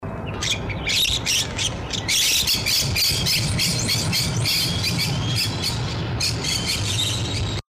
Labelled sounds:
Maroon-bellied Parakeet (Pyrrhura frontalis)
- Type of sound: call, flight call
- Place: Tapira, Minas Gerais State, Brazil
- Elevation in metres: 1100
- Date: 2004-04-08 08:00